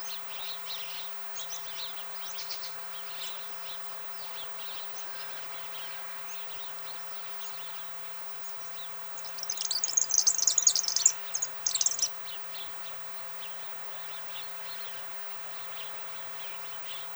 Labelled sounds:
Common Grasshopper Warbler (Locustella naevia)
- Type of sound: song